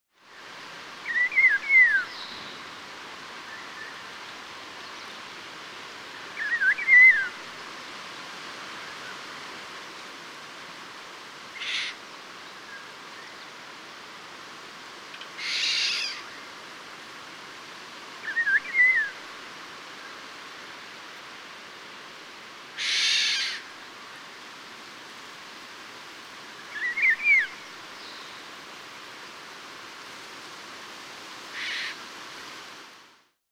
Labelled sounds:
African Golden Oriole (Oriolus auratus)
- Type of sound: call, song
- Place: Tendaba, Kiang Central, Lower River, Gambia
- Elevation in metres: 30
- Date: 2018-06-21 17:00
- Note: Strong afternoon winds creating quite some noise